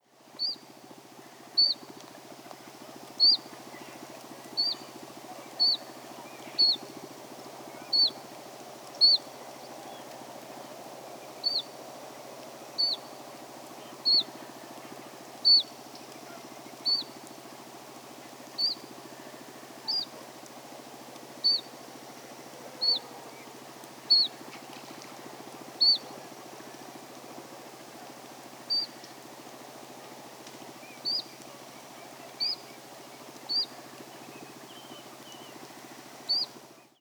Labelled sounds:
Common Chiffchaff (Phylloscopus collybita)
- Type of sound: call
- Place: Göksu deltası, Turkey
- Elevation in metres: 0
- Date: 2020-12-20 16:40